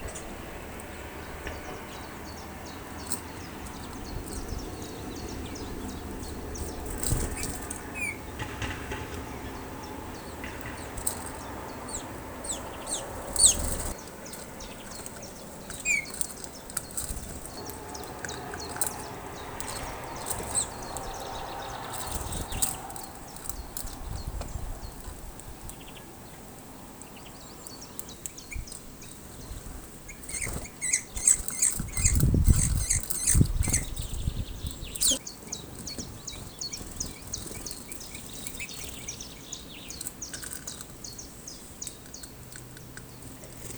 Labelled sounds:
Eurasian Bullfinch (Pyrrhula pyrrhula)
- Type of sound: call